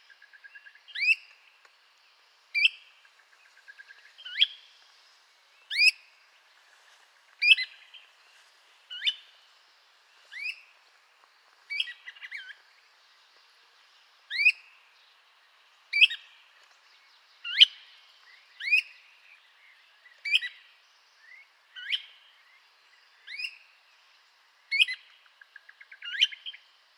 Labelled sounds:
Nutting's Flycatcher (Myiarchus nuttingi)
- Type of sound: dawn song